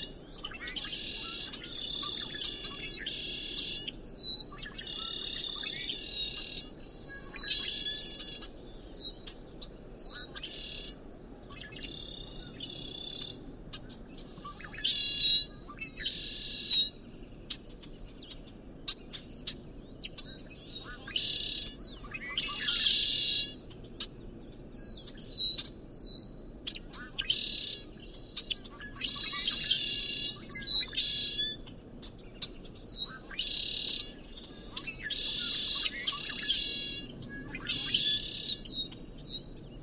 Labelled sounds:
Red-winged Blackbird (Agelaius phoeniceus)
- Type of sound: song